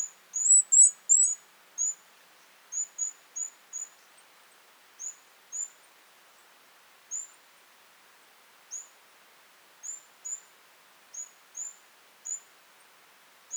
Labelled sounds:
Goldcrest (Regulus regulus)
- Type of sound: call